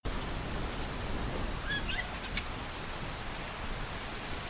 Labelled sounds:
Fieldfare (Turdus pilaris)
- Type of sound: flight call
- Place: Pléhédel, Côtes-d'Armor, Bretagne, France
- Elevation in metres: 90
- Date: 2020-11-05 10:30
- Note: Continuous diurnal recording